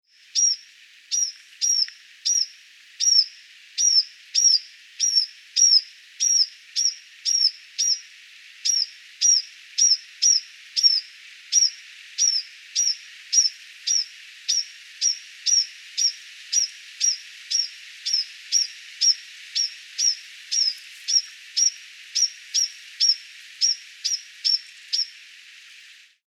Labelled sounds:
Timberline Wren (Thryorchilus browni)
- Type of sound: call
- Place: Providencia road, Cerro de la Muerte, San José, Costa Rica
- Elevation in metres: 2800
- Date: 2010-03-18 14:10